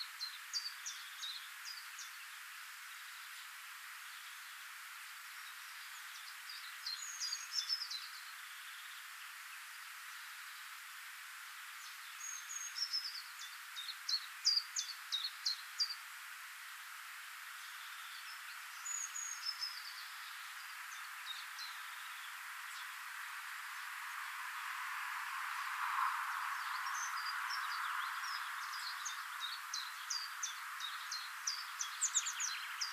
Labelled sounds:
Eurasian Blue Tit (Cyanistes caeruleus)
- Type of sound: call